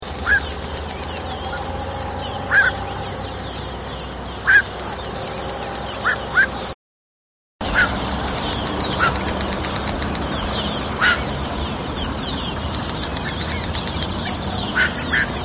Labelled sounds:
Black-crowned Night Heron (Nycticorax nycticorax)
- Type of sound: flight call
- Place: Bolivia Laguna Alalay, Cochabamba, Bolivia
- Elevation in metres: 2600
- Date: 1997-03-17 6:00